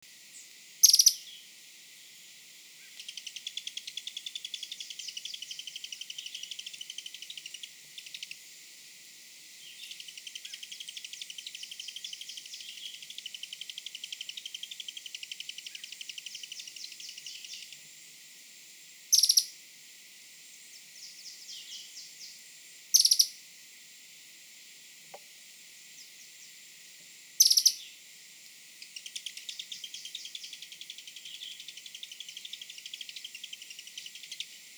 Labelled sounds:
White-crested Tyrannulet (Serpophaga subcristata)
- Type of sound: call, song
- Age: adult
- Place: Sucupira - Santa Cruz Cabrália, Bahia, Brazil
- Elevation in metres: 80
- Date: 2020-09-26 06:30
- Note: FCF 02905